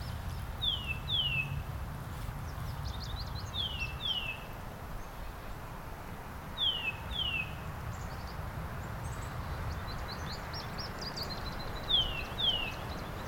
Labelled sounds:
Tufted Titmouse (Baeolophus bicolor)
- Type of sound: call
- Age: adult
- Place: Walpole (near Norfolk), Norfolk County, Massachusetts, United States
- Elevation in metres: 40
- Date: 2020-04-11 08:30